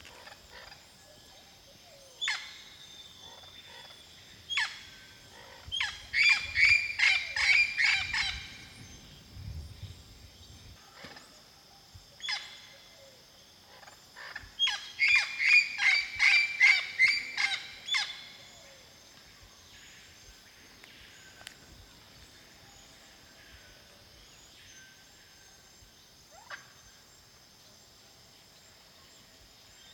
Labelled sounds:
Orange-winged Amazon (Amazona amazonica)
- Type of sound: call, flight call
- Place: Roura, Arrondissement of Cayenne, French Guiana
- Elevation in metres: 320
- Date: 2022-11-10
- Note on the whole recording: Calls of two birds perched followed by calls in flight. +12dB